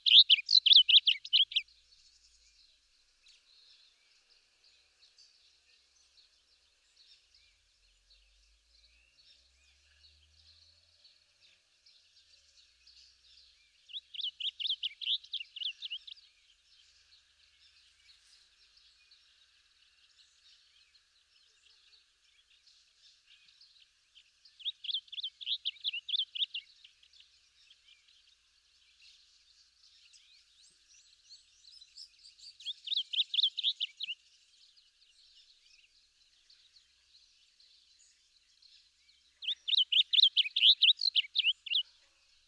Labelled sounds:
Blue Grosbeak (Passerina caerulea)
- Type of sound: song